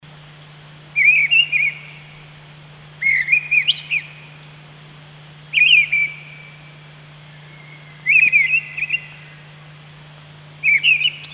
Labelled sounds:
Mistle Thrush (Turdus viscivorus)
- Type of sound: song
- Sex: male
- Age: adult
- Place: Comuna Coșna, Județul Suceava, Romania
- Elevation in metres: 950
- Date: 2014-01-17 14:30